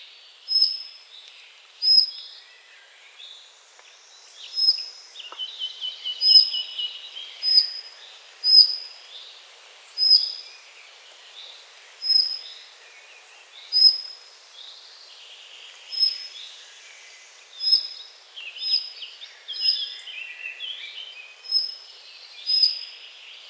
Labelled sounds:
Collared Flycatcher (Ficedula albicollis)